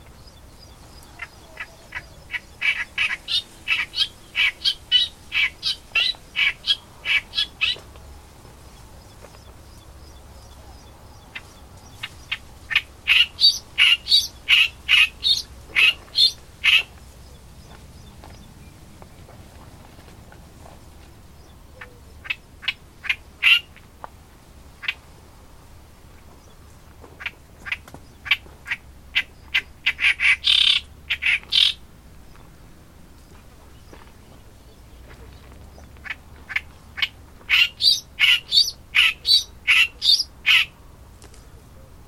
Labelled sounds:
Clamorous Reed Warbler (Acrocephalus stentoreus)
- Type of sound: song
- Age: adult
- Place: Dead Sea Region (near Neve Zohar), Be'er Sheva, South District, Israel
- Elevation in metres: -390
- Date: 2018-02-15 15:30
- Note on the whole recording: A few seconds of pause was cut out after 30 seconds because of noises. The bird sang from a reed belt along a ditch or little pool